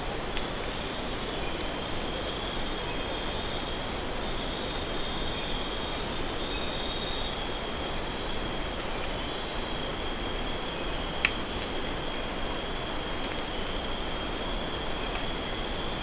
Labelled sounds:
Tawny-browed Owl (Pulsatrix koeniswaldiana)
- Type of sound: call